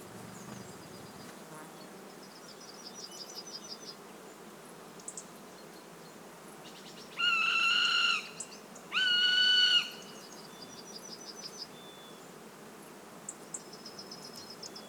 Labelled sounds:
Common Buzzard (Buteo buteo)
- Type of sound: begging call